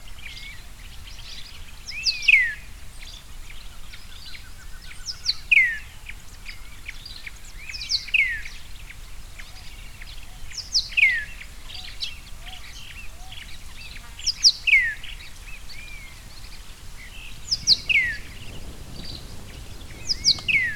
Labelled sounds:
Long-billed Wren (Cantorchilus longirostris)
- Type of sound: song
- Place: Petrolina area, Pernambuco, Brazil
- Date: 2004-01-27 08:00
- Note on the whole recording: ID certainty 100%. (Archiv. tape 302 side B track 35 seq. A)